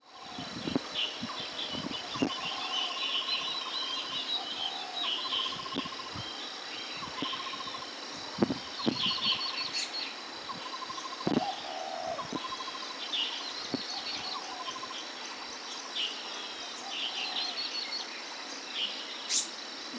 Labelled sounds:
Chestnut Munia (Lonchura atricapilla)
- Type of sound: flight call
- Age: adult
- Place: Taiwan, Nantou County, Taiwan Province
- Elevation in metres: 240
- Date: 2021-02-21 09:40
- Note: Flight call of a group of 18 individuals between 2,500-4,800Hz. Can be heard between 0:02 - 0:06